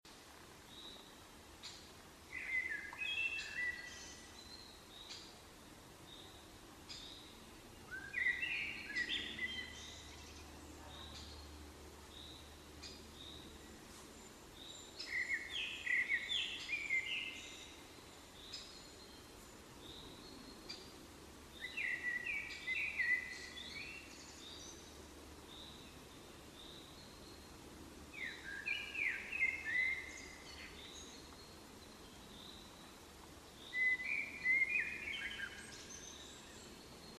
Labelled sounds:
Common Blackbird (Turdus merula)
- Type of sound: song
- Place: Rhein-Neckar-Kreis (near Heidelberg), Karlsruhe, Baden-Württemberg, Germany
- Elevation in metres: 440
- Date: 2018-05-11 16:27